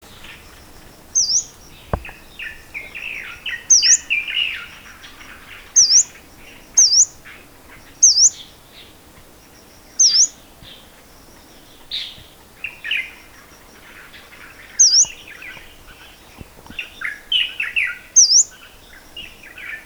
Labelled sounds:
Yellow-browed Warbler (Phylloscopus inornatus)
- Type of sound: call
- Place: “ Near Cixi” Hangzhou Bay Wetlands Centre, China
- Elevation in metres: 5
- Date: 2010-10-08 11:00